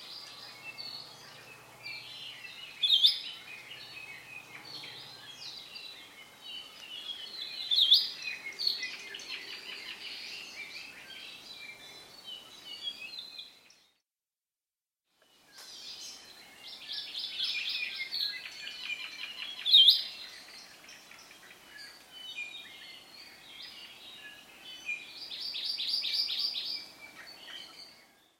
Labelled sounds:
Akiapolaau (Hemignathus wilsoni)
- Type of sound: call